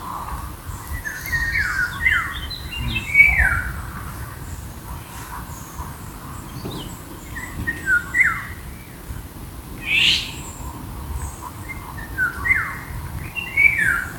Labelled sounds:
Eurasian Golden Oriole (Oriolus oriolus)
- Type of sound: call, song
- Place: Osijek, Općina Osijek, Osječko-baranjska županija, Croatia
- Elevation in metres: 30
- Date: 2021-07-17 08:00